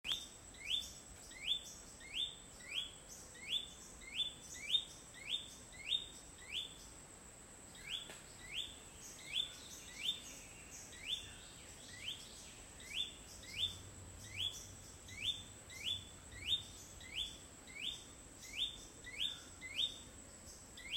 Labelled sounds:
Principe Sunbird (Anabathmis hartlaubii)
- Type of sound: call
- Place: Príncipe, Pague, Principe, Sao Tome
- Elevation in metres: 30
- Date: 2020-02-28 15:00
- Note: One individual observed along trail in peri-urban agroforest with partially open canopy of native trees with mid-low stories dotted with cacao. Understory mostly open but where uncleared quite dense. Small stream present